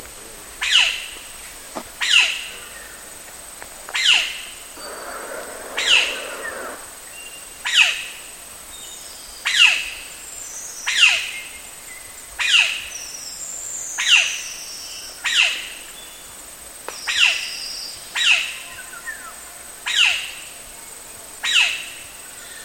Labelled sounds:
White-bellied Woodpecker (Dryocopus javensis)
- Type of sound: call
- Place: Subic Bay, Bataan, Central Luzon, Philippines
- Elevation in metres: 160
- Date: 2016-02-19 16:00